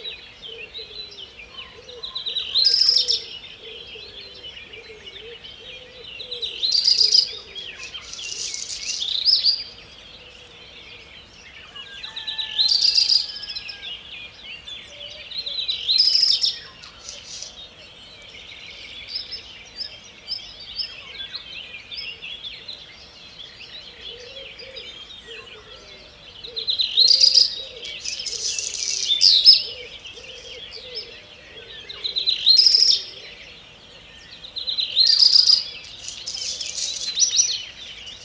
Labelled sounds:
Black Redstart (Phoenicurus ochruros)
- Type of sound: song